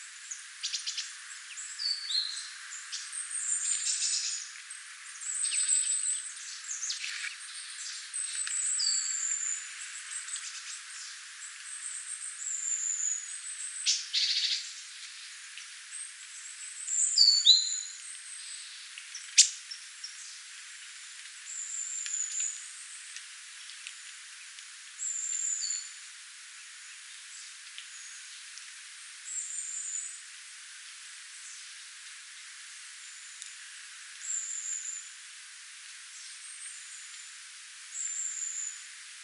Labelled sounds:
Great Tit (Parus major)
- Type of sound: call
- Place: Siebentischwald, Augsburg, Bavarian Swabia, Bavaria, Germany
- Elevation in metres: 500
- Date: 2014-10-25 09:00